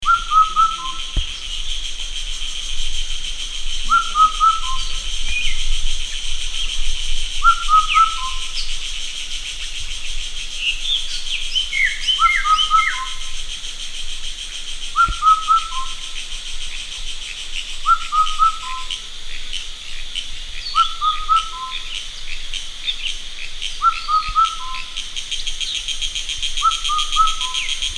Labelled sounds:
Indian Cuckoo (Cuculus micropterus)
- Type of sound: song
- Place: Eaglenest Wildlife Sanctuary, Arunachal Pradesh, India
- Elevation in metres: 1600
- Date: 2012-04-26 09:00
- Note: Natural calls. Bird not seen